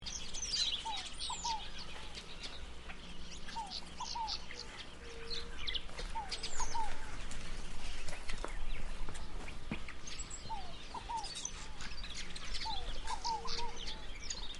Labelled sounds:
Scaled Dove (Columbina squammata)
- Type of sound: song
- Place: Pantanal Wildlife Center, MT, Brazil
- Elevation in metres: 110
- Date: 2011-09-02 06:10
- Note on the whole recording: Typical, natural song. Recorded on lodge grounds - bird was perched about 10 feet up in a tree by the cabins. Habitat is tropical deciduous woodland